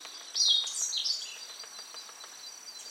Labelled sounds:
Orange-billed Nightingale-Thrush (Catharus aurantiirostris)
- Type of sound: song
- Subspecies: clarus
- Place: Arroyo Mentidero y Rio Cuchujaqui, Sonora, Mexico
- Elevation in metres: 240
- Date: 2013-12-13 09:45
- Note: Last in a bout of singing from an unseen bird in a dense thicket along the Rio Cuchujaqui